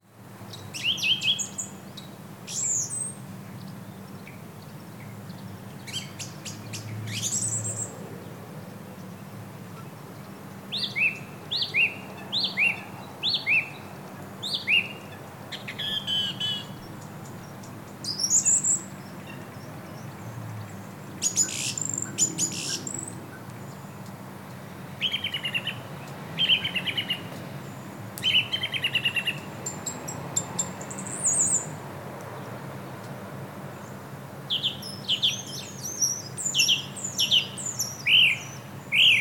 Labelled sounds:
Song Thrush (Turdus philomelos)
- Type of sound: song
- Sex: male
- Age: adult
- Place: Arrondissement d'Arcachon (near Audenge), Gironde, Nouvelle-Aquitaine, France
- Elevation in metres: 10
- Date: 2022-02-07 18:30
- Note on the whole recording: Recorded with a Zoom H4n. 100 Hz low-pass